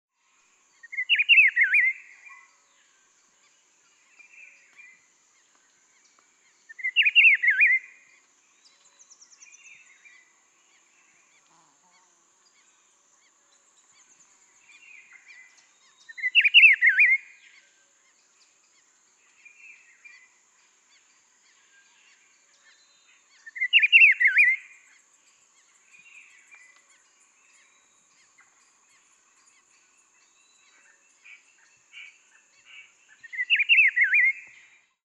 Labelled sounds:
Rufous-browed Peppershrike (Cyclarhis gujanensis)
- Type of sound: song
- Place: Mozeskreek area, W Suriname, Suriname
- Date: 2014-03-10 09:30